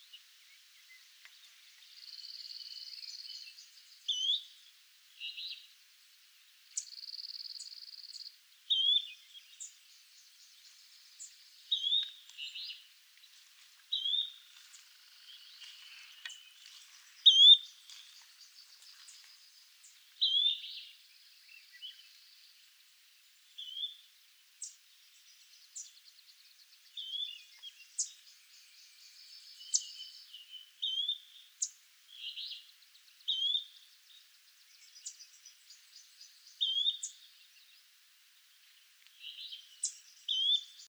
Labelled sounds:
Yellow-bellied Flycatcher (Empidonax flaviventris)
- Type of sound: call